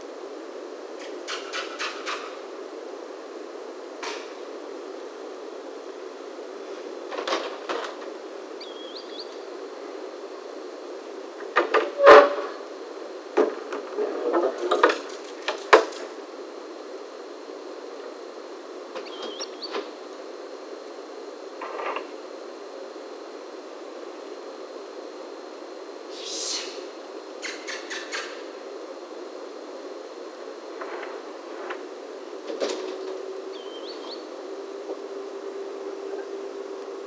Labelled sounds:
Green Sandpiper (Tringa ochropus)